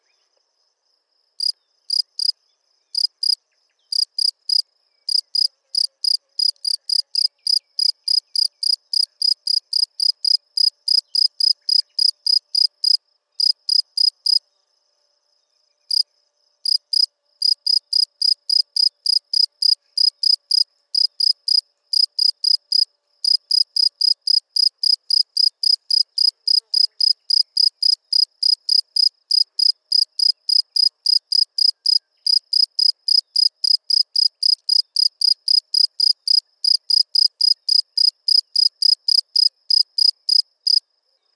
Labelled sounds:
Field Cricket (Gryllus campestris)
- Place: Ervedal, Avis, Portalegre, Portugal
- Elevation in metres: 200
- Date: 2024-04-15 19:00